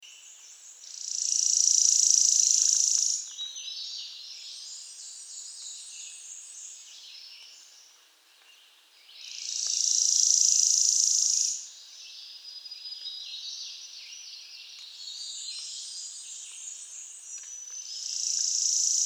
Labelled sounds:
Worm-eating Warbler (Helmitheros vermivorum)
- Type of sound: song
- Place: Swift Camp Creek Trail, Daniel Boone N.F., Kentucky, United States
- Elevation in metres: 340
- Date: 2023-05-14 08:43